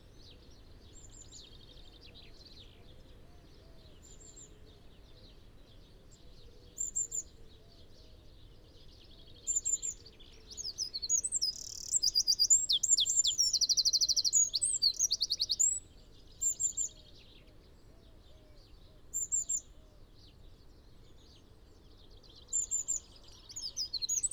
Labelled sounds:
Eurasian Wren (Troglodytes troglodytes)
- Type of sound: song